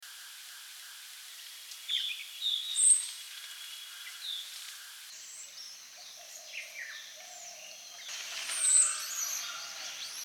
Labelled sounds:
Indian Blackbird (Turdus simillimus)
- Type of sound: flight call
- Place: Cairn Hill Forest, Ooty, Nilgiris, Tamil Nadu, India
- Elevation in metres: 2200
- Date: 2016-02-07 14:35